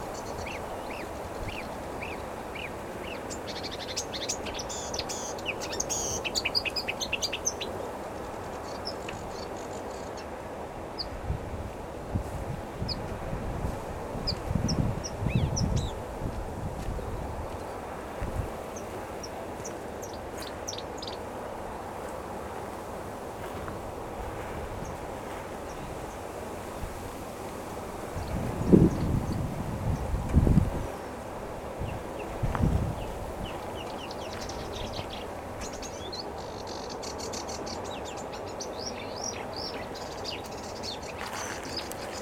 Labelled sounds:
Marsh Warbler (Acrocephalus palustris)
- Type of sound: song